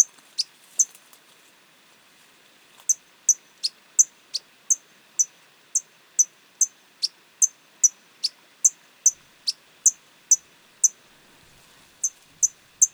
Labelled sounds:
White-vented Violetear (Colibri serrirostris)
- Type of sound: canto